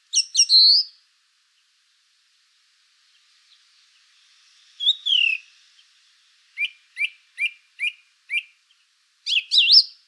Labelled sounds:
Song Thrush (Turdus philomelos)
- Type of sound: song